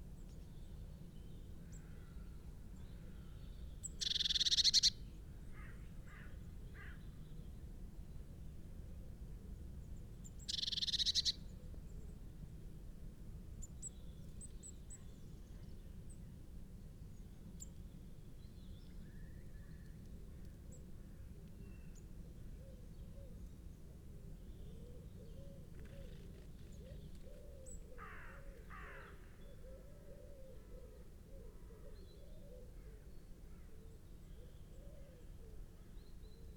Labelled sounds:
Eurasian Blue Tit (Cyanistes caeruleus)
- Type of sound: call